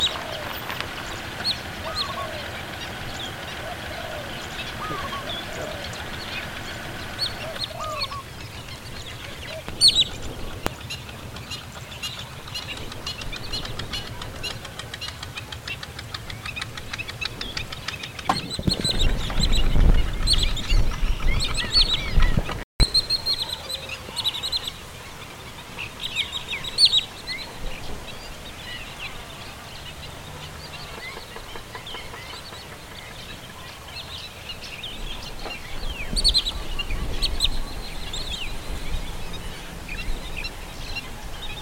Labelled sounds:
Wood Sandpiper (Tringa glareola)
- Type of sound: call, flight call
- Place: eBird hotspot: Bang Yai garbage dump and wetlands, Nonthaburi, Thailand
- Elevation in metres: 0
- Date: 2020-08-02 12:00
- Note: Recorded with my ZOOM H5 Handy Recorded. High Pass Filter applied with Audacity Bird in the field giving call and we can also hear flight call Picture 1